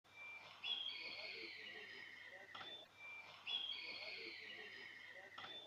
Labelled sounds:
Yellow-billed Kite (Milvus aegyptius)
- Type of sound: call
- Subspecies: parasitus
- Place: Rubondo island NP, Tanzania
- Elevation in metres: 1300
- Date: 2019-06-19 10:00
- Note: sound edited and merged